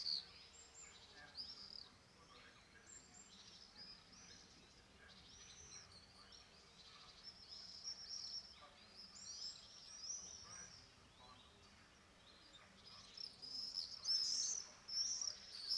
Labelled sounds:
Common Swift (Apus apus)
- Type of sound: flight call